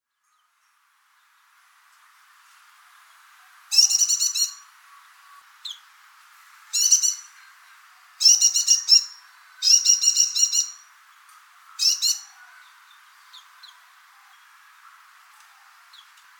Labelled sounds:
Swinhoe's White-eye (Zosterops simplex)
- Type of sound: call
- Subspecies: erwini
- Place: Kota Damansara, Selangor, Malaysia
- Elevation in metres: 40
- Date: 2023-04-10 18:00